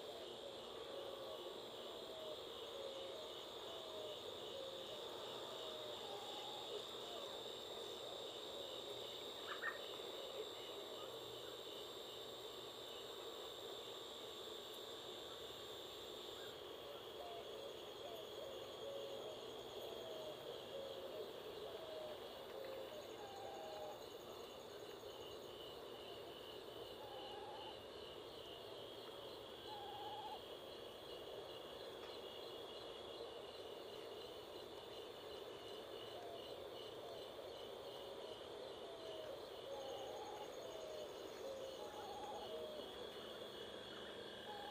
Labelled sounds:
Eastern Screech Owl (Megascops asio)
- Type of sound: song